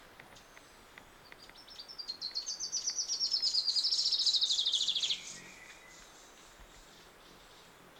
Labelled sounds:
Pale-legged Warbler (Myiothlypis signata)
- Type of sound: song
- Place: Siberia, Santa Cruz, Bolivia
- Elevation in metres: 2600
- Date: 2021-03-14 07:06